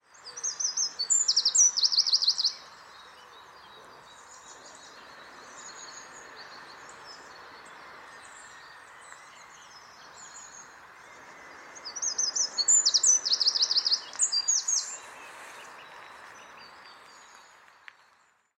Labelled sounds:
Eurasian Wren (Troglodytes troglodytes)
- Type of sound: song
- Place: Dommelplantsoen, Eindhoven, Noord-Brabant, Netherlands
- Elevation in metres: 20
- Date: 2023-02-04 10:21